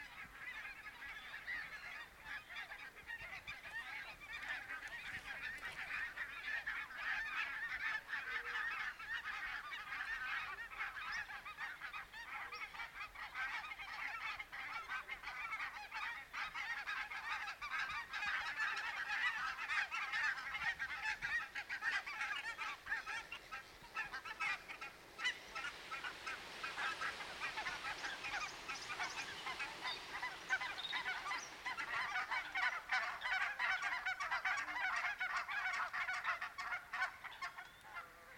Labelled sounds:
Barnacle Goose (Branta leucopsis)
- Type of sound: flight call
- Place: Hensies, Hainaut, Wallonie, Belgium
- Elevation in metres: 20
- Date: 2020-04-06 21:00
- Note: HP filter 500Hz, -6dB. EM184 + H5N. A flock of 50 birds calling in flight + noise of the landing on the pond